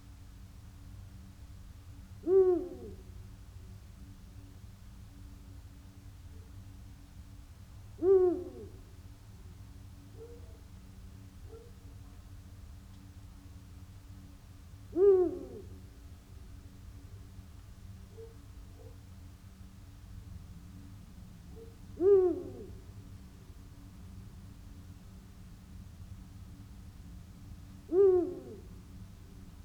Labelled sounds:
Eurasian Eagle-Owl (Bubo bubo)
- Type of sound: song